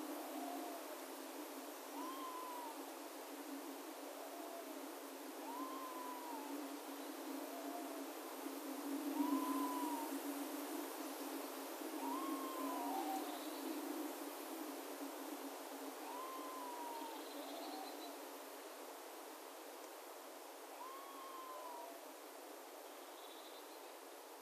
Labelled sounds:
Tawny Owl (Strix aluco)
- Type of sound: subsong